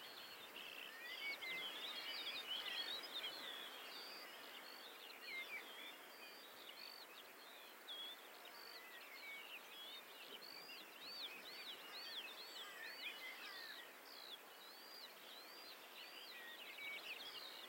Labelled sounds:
Eurasian Skylark (Alauda arvensis)
- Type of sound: song